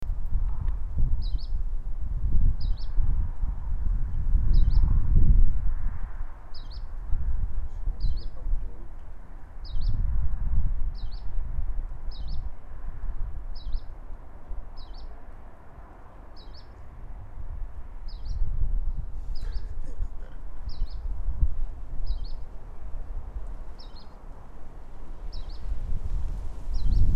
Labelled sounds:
Hume's Leaf Warbler (Phylloscopus humei)
- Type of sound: call
- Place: De Panne, West Flanders, Flanders, Belgium
- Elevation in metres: 10
- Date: 2014-03-20 18:30